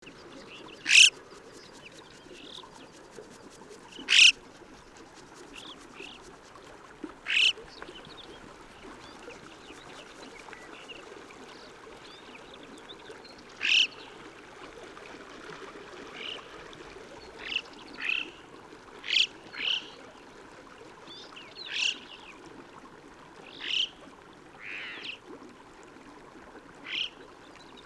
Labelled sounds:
Alpine Chough (Pyrrhocorax graculus)
- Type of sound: flight call
- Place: La Vanoise National Park (near Termignon), Savoie, Rhone-Alpes, France
- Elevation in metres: 2800
- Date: 2013-06-25 07:30